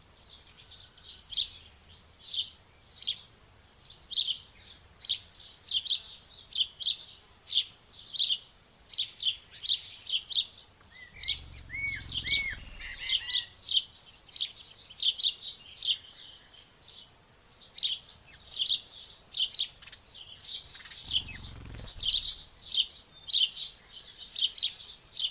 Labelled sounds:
House Sparrow (Passer domesticus)